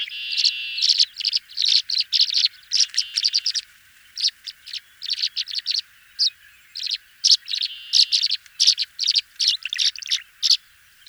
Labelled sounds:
Tree Swallow (Tachycineta bicolor)
- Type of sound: song